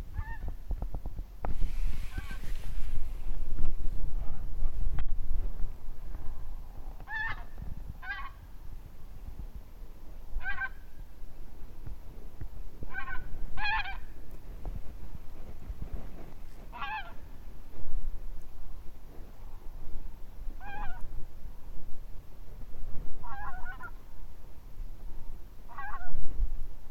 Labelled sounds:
Tundra Bean Goose (Anser serrirostris)